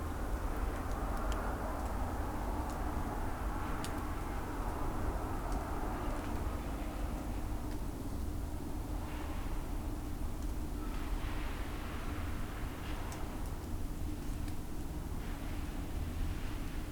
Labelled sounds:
Tawny Owl (Strix aluco)
- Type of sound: call